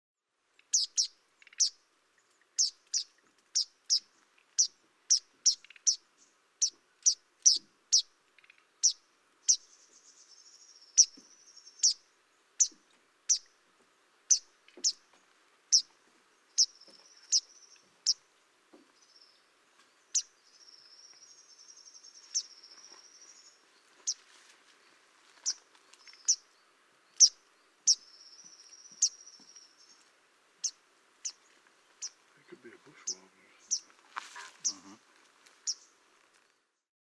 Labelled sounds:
Grey-sided Bush Warbler (Cettia brunnifrons)